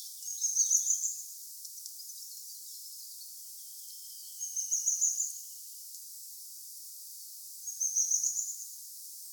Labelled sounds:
Green Jery (Neomixis viridis)
- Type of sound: song
- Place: Moramanga, Toamasina, Madagascar
- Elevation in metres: 1000
- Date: 2015-11-12 07:30